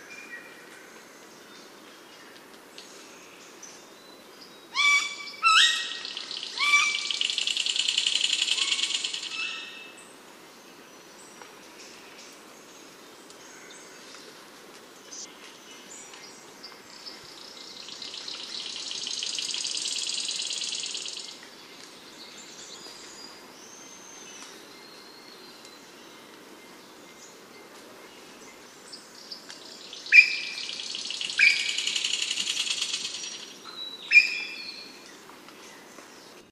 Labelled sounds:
King of Saxony Bird-of-paradise (Pteridophora alberti)
- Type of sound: display